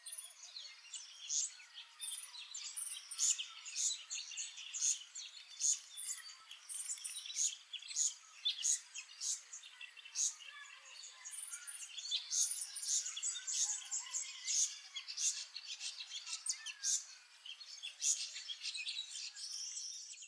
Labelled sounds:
Tawny-flanked Prinia (Prinia subflava)
- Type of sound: call
- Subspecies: subflava
- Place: Parc national de Bamako, Mali
- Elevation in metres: 360
- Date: 2017-09-10 12:00